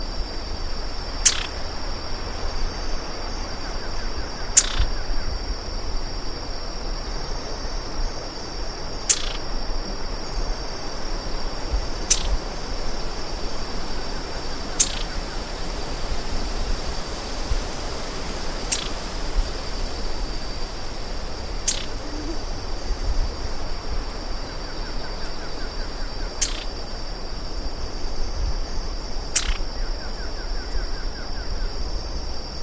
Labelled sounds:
Rufous-capped Spinetail (Synallaxis ruficapilla)
- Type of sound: call
- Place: Estação Ecológica Mata Preta, Abelardo Luz, Santa Catarina, Brazil
- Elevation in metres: 950
- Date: 2014-02-03 08:00
- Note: In woodland, near forest edge. Synallaxis ruficapilla?